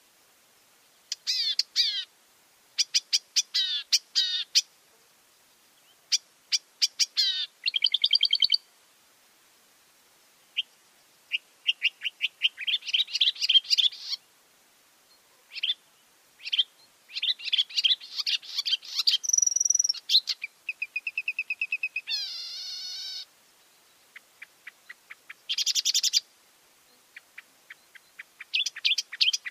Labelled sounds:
Marsh Warbler (Acrocephalus palustris)
- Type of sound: song